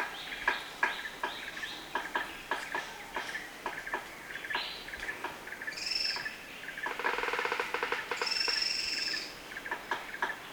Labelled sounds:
White-browed Piculet (Sasia ochracea)